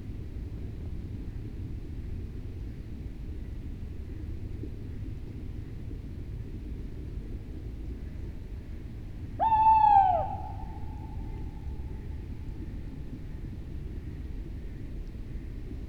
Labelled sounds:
Tawny Owl (Strix aluco)
- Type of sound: song